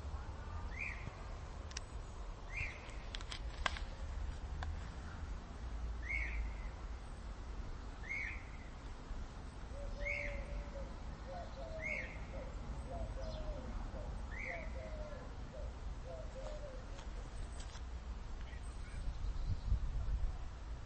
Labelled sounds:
Cockatiel (Nymphicus hollandicus)
- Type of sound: call